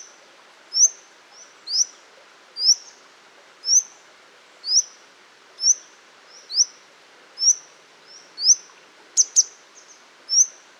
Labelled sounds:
Grey Wagtail (Motacilla cinerea)
- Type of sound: alarm call